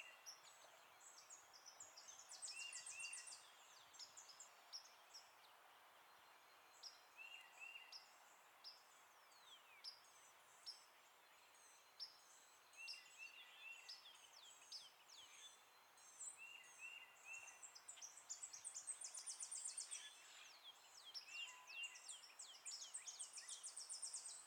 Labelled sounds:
Tennessee Warbler (Leiothlypis peregrina)
- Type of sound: song